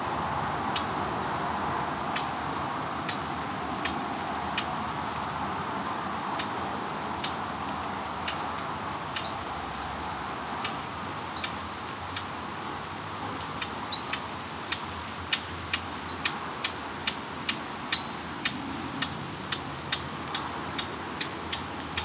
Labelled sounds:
Eurasian Blackcap (Sylvia atricapilla)
- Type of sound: alarm call, call
- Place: Santiago (near Tavira), Tavira, Faro, Portugal
- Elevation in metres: 10
- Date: 2018-10-18 17:01